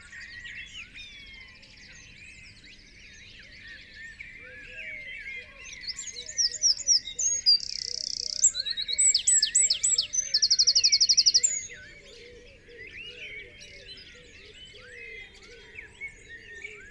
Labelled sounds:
Eurasian Wren (Troglodytes troglodytes)
- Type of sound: song